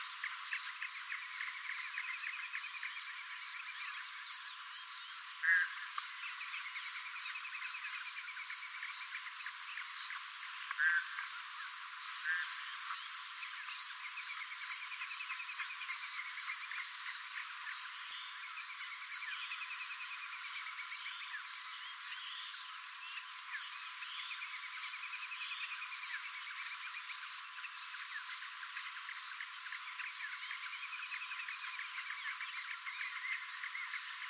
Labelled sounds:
Green-tailed Goldenthroat (Polytmus theresiae)
- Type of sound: song
- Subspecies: theresiae
- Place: Bagre, State of Pará, Brazil
- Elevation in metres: 20
- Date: 2015-06-30 06:30
- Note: White-sand campina, under tall grass and shrubby habitat